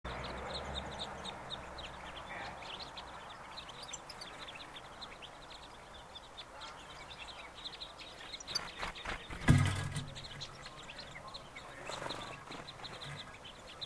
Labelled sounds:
Red Crossbill (Loxia curvirostra)
- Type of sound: alarm call, call, flight call, song
- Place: refugio de la serpiente, estepa, Sevilla, Andalucía, Spain
- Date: 2015-01-10